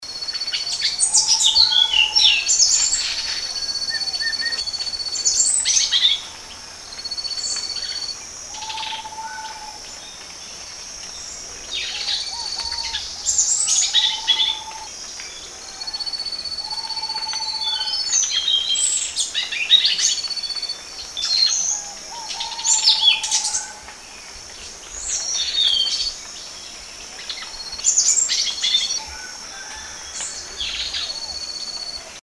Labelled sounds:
Pale-chinned Blue Flycatcher (Cyornis poliogenys)
- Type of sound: song
- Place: Tea plantation, Golaghat, Assam, India
- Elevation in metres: 80
- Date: 2012-11-24 15:30
- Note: In thick bamboo cover of a gulley near the tea plantation. I tried playback of this song and got nothing. Unseen bird so not 100% on this one. Hannu Jannes thinks it is a Cyornis and that was my first impression but still not 100% as it was not seen and didn't react to playback of this song so could never get a solid ID on the bird